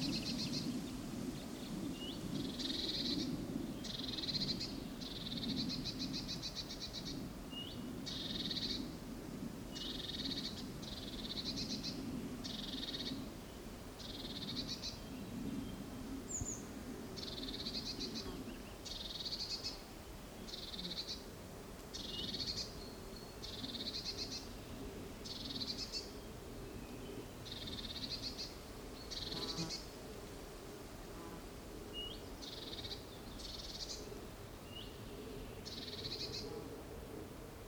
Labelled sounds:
Eurasian Blue Tit (Cyanistes caeruleus)
- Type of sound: alarm call